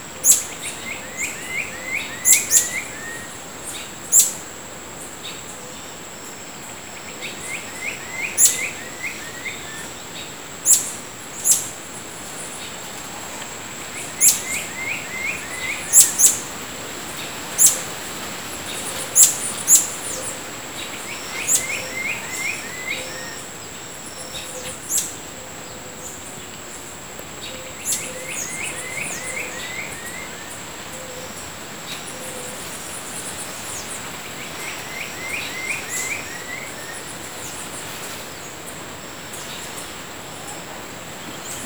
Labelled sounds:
Red-billed Scythebill (Campylorhamphus trochilirostris)
- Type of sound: song